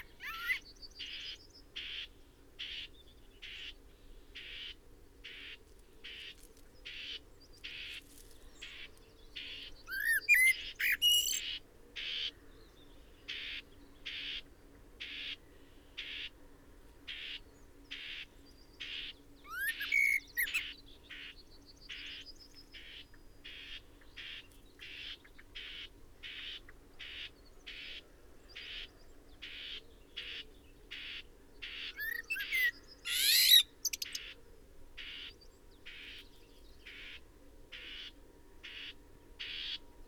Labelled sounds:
Common Blackbird (Turdus merula)